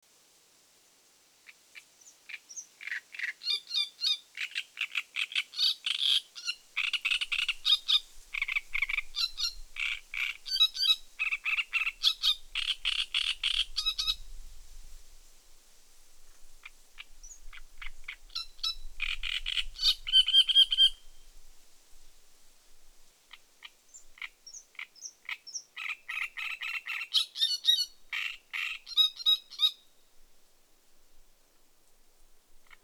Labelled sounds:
Great Reed Warbler (Acrocephalus arundinaceus)
- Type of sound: song
- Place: Piney, Aube, Champagne-Ardenne, France
- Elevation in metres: 140
- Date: 1991-08-05 09:00